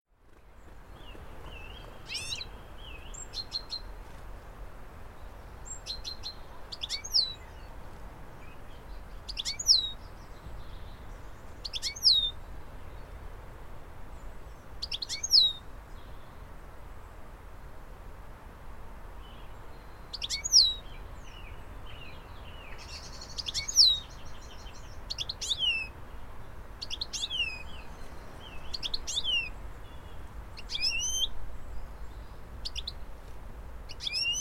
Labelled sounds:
European Goldfinch (Carduelis carduelis)
- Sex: male
- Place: Ireland (near Whitehead), Mid and East Antrim, Northern Ireland, United Kingdom
- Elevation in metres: 30
- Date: 2021-02-24 10:30
- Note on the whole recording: The sounds from this Goldfinch seem to amount to it being in two minds - 'sing or not to sing'? I do not feel that there are any proper trills that would constitute proper song. Nonetheless, some of the notes are quite beautiful - all the more so because they are not part of a longer composition. The clip opens with 'chink' calls from a Chaffinch (at 0:03 and 0:05). A Song Thrush is often in the background (it can be heard at the very start and then regularly from 0:21). Finally the Goldfinch flies off - delivering its normal 'stickle-it' calls as it departs (from 1:08 for the next three seconds)